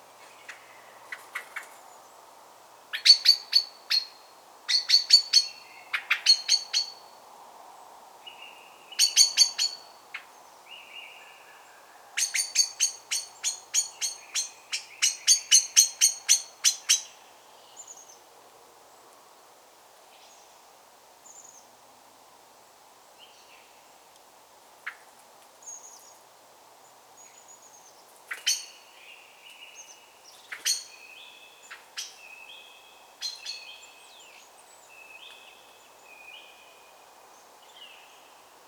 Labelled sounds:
Common Blackbird (Turdus merula)
- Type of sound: alarm call, call, chink
- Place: Włodawa (near Wlodawa), włodawski, lubelskie, Poland
- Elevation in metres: 170
- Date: 2019-03-20 09:00